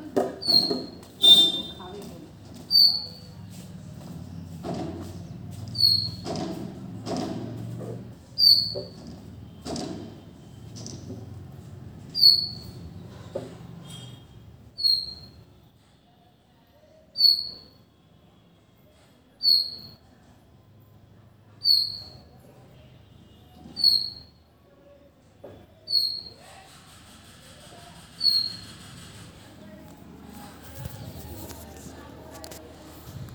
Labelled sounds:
Brown Rock Chat (Oenanthe fusca)